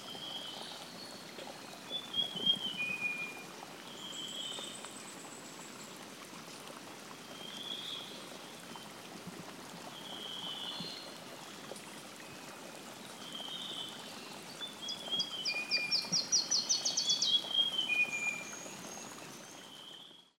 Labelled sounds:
Russet-crowned Warbler (Myiothlypis coronata)
- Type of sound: song